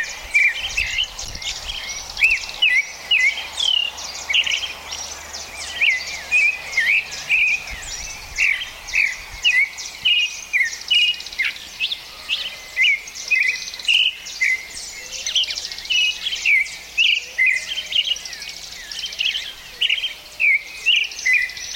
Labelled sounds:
Creamy-bellied Thrush (Turdus amaurochalinus)
- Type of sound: song